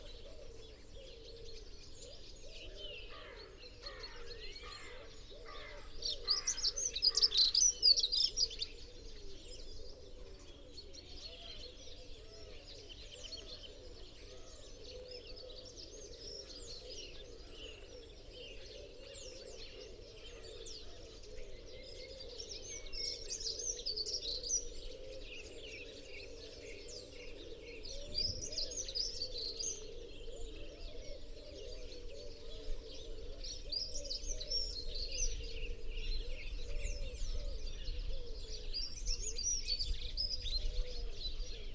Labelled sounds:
Dunnock (Prunella modularis)
- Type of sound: song